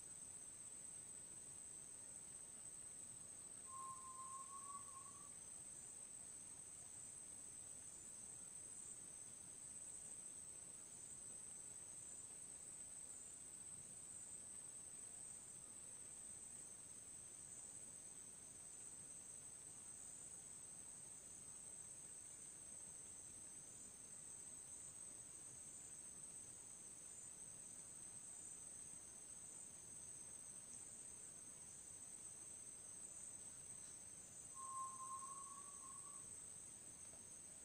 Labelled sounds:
Choco Tinamou (Crypturellus kerriae)
- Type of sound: song